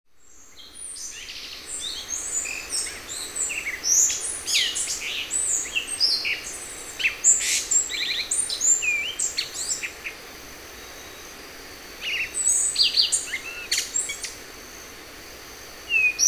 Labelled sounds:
Rufous-brown Solitaire (Cichlopsis leucogenys)
- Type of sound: call, song
- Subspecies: leucogenys
- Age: adult
- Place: RPPN Serra Bonita, Brazil
- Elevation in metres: 850
- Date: 2020-08-02 16:30